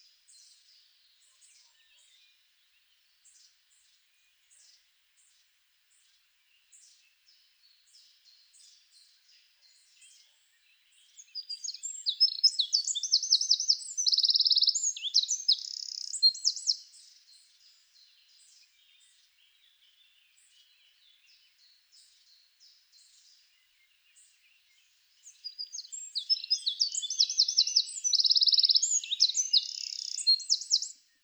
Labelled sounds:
Eurasian Wren (Troglodytes troglodytes)
- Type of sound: song